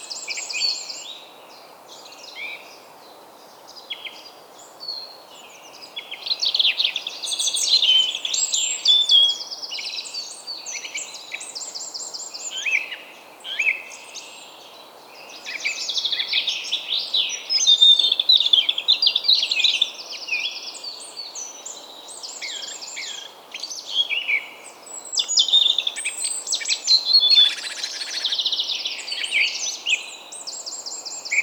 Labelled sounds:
European Robin (Erithacus rubecula)
- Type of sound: song